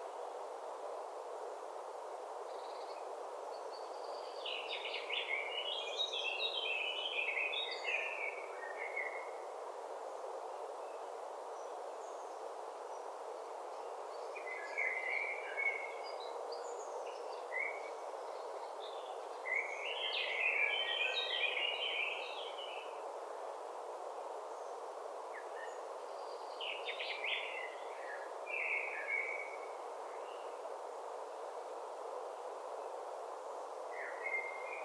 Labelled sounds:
Common Chaffinch (Fringilla coelebs)
- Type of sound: song